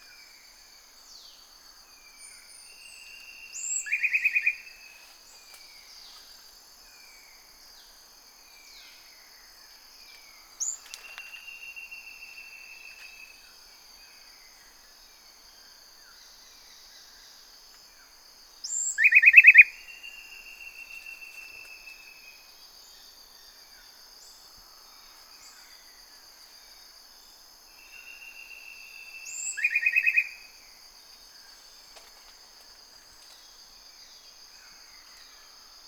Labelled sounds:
White-breasted Wood Wren (Henicorhina leucosticta)
- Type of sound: song